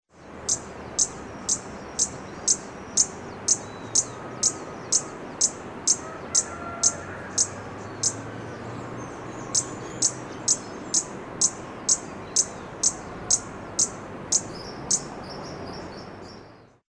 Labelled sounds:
Sparkling Violetear (Colibri coruscans)
- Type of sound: song
- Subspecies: coruscans
- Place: Tungurahua: Baños, Ecuador
- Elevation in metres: 1850